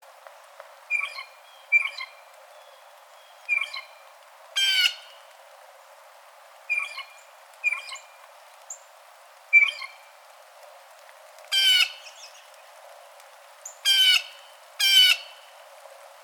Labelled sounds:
Blue Jay (Cyanocitta cristata)
- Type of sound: call
- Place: Oyster Bay, Nassau, New York, United States
- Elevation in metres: 10
- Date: 2016-04-09 09:00